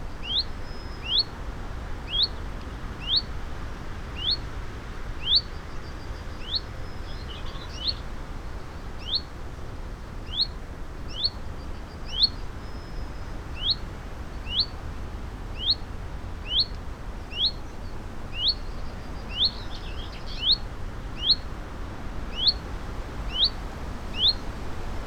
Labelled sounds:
Common Chiffchaff (Phylloscopus collybita)